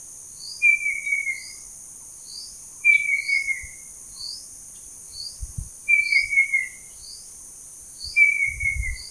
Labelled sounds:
Banded Bay Cuckoo (Cacomantis sonneratii)
- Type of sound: call
- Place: Doi Phu Kha National Park (near Tambon Phu Kha), Amphoe Pua, Chang Wat Nan, Thailand
- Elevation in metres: 1200
- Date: 2021-02-21 13:00